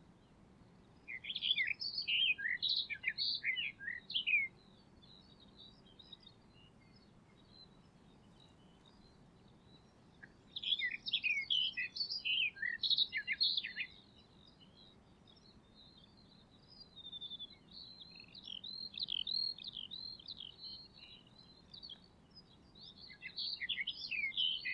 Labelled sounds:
Barred Warbler (Curruca nisoria)
- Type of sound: song